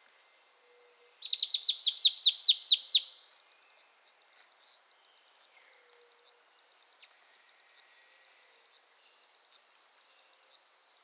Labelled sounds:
Black-throated Antbird (Myrmophylax atrothorax)